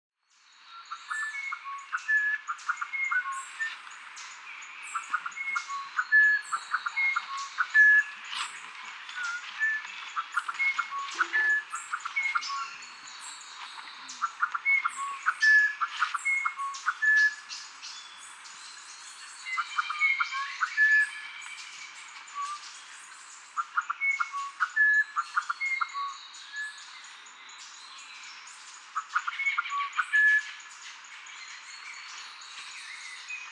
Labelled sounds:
Song Wren (Cyphorhinus phaeocephalus)
- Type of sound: song
- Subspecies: lawrencii
- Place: Ibe Igar trail, Nusagandi, Panama
- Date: 2015-02-22 8:00